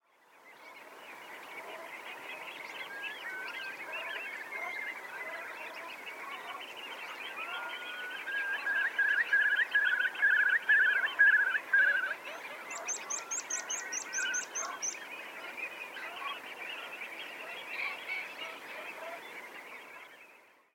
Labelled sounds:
Eurasian Curlew (Numenius arquata)
- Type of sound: call
- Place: Blackrock, Louth, County Louth, Ireland
- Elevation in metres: 0
- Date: 2021-12-27 08:30